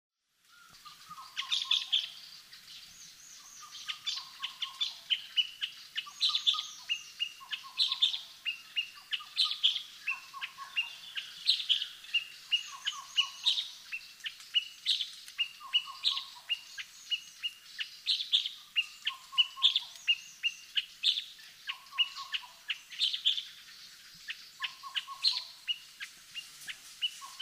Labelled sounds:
Malagasy Bulbul (Hypsipetes madagascariensis)
- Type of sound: call
- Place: Ranomafana National Park, Fianarantsoa, Madagascar
- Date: 2012-10-21 15:00